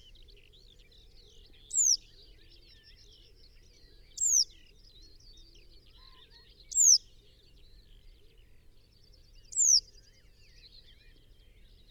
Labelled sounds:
Western Yellow Wagtail (Motacilla flava)